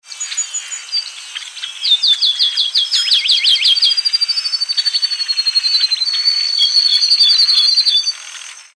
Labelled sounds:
Chestnut-capped Blackbird (Chrysomus ruficapillus)
- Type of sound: song
- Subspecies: ruficapillus
- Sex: male
- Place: Estancia Malabrigo, Gualeguaychú, Entre Rios, -32.54, -58.46, Argentina
- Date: 2000-12-03 11:30